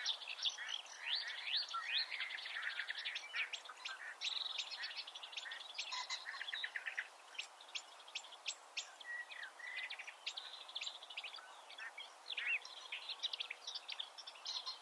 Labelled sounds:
Marsh Warbler (Acrocephalus palustris)
- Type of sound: song